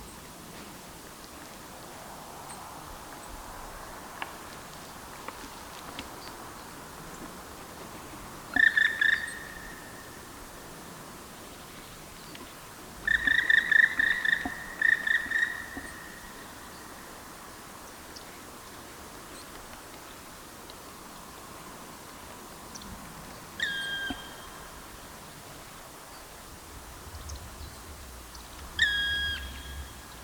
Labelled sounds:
Black Woodpecker (Dryocopus martius)